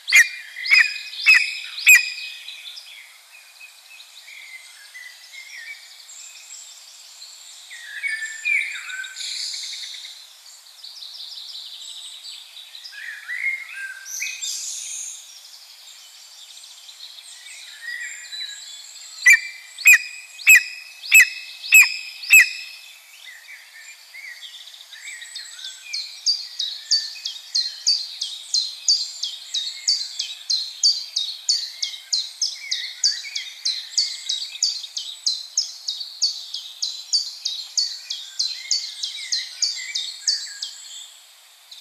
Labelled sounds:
Lesser Spotted Eagle (Clanga pomarina)
- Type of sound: call